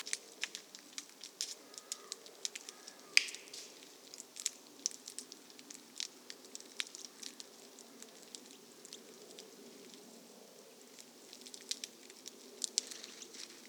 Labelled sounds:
Red Crossbill (Loxia curvirostra)
- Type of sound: alarm call, call, flight call
- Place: Gambaiseuil, Yvelines, Île-de-France, France
- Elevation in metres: 150
- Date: 2019-12-28 09:00